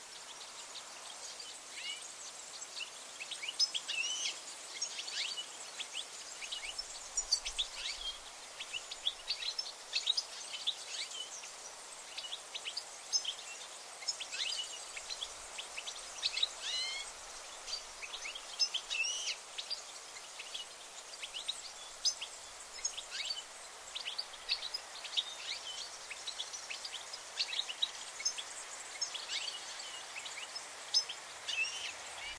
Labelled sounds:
European Goldfinch (Carduelis carduelis)